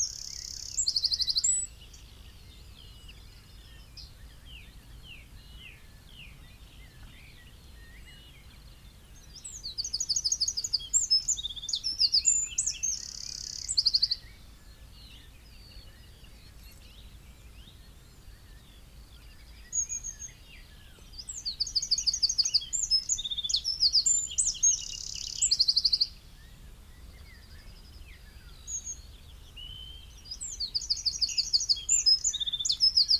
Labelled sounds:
Eurasian Wren (Troglodytes troglodytes)
- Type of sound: song